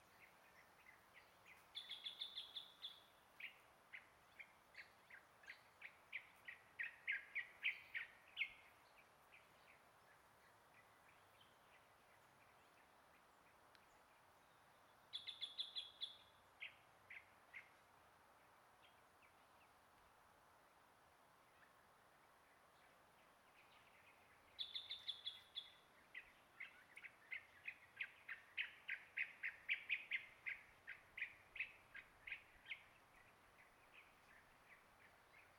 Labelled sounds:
Yellow-whiskered Greenbul (Eurillas latirostris)
- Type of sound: song
- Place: Sigiria Forest, Nairobi, Kenya
- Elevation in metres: 1800
- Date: 2018-01-14 11:30